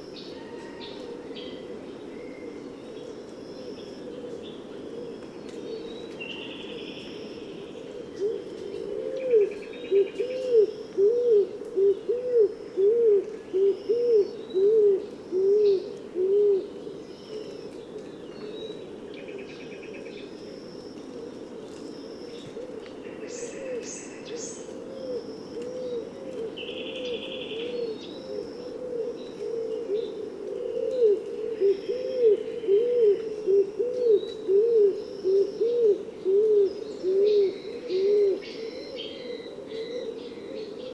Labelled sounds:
Red-bellied Fruit Dove (Ptilinopus greyi)
- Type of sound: song